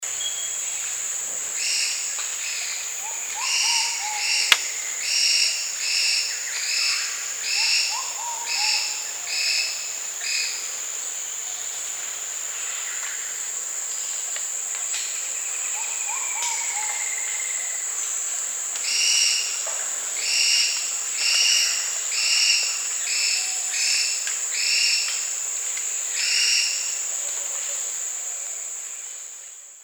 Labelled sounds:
Snethlage's Tody-Tyrant (Hemitriccus minor)
- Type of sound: song
- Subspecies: pallens
- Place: Anavilhanas Archipelago, Brazil
- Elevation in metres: 20
- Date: 2001-07-02 09:04